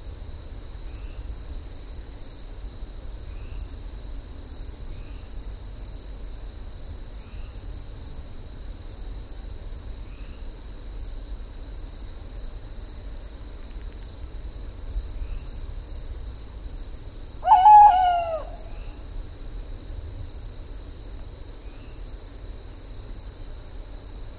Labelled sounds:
Tawny Owl (Strix aluco)
- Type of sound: song